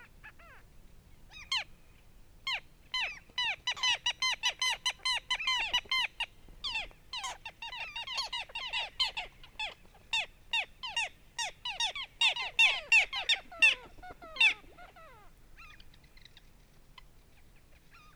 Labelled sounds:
Little Gull (Hydrocoloeus minutus)